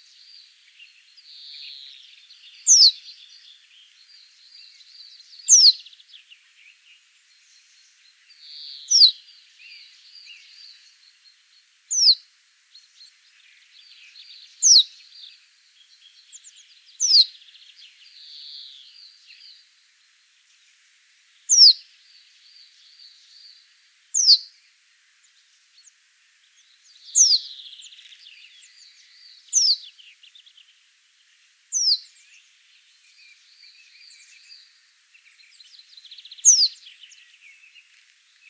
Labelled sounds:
Common Reed Bunting (Emberiza schoeniclus)
- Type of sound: call